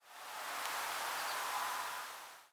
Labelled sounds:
Wood Sandpiper (Tringa glareola)
- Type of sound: flight call, nocturnal flight call
- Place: Tartu, Tartu City, Tartu maakond, Estonia
- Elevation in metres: 70
- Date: 2019-08-15 23:00
- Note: Not 100% sure but most ikely this species, only one call on passing